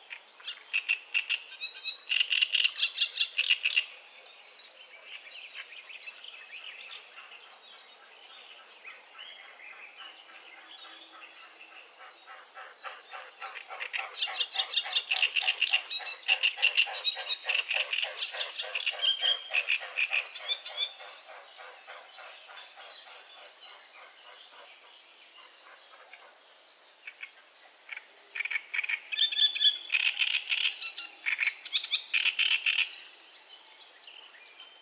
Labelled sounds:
Great Reed Warbler (Acrocephalus arundinaceus)